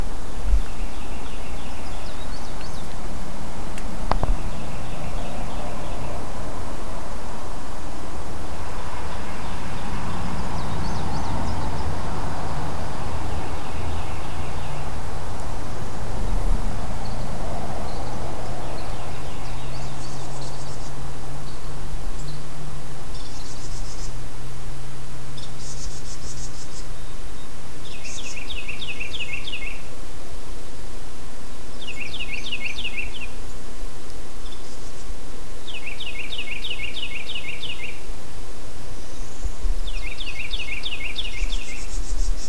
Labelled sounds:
Carolina Wren (Thryothorus ludovicianus)
- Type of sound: call, song
- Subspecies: ludovicianus
- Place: Townsend, Tennessee, United States
- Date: 2019-06-14 07:15
- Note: Male and female